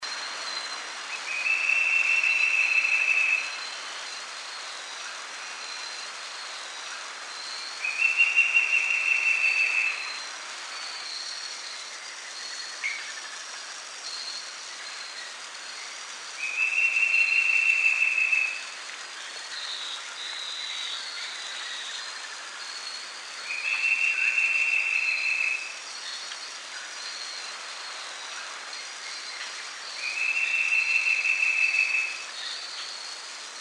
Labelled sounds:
East Amazonian Fire-eye (Pyriglena leuconota)
- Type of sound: song
- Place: Estação Ecológica de Murici, Murici, Alagoas, Brazil
- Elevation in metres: 580
- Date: 2002-10-10 04:51
- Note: DCB 428-1a